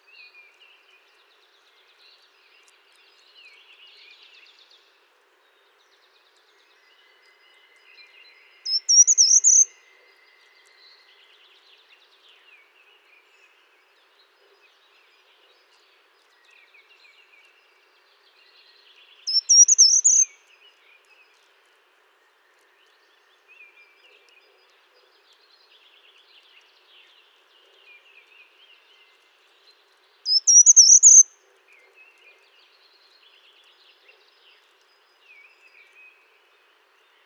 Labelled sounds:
Short-toed Treecreeper (Certhia brachydactyla)
- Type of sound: song